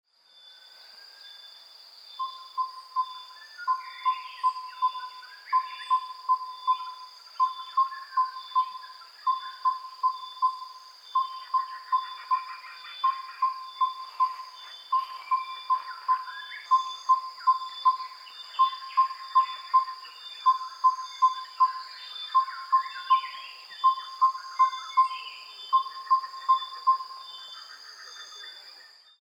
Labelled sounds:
Yellow-rumped Tinkerbird (Pogoniulus bilineatus)
- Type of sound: song
- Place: The Neck, Bwindi NP, Kinkiizi, Kanungu, Western Region, Uganda
- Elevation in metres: 1500
- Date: 2015-02-28 15:44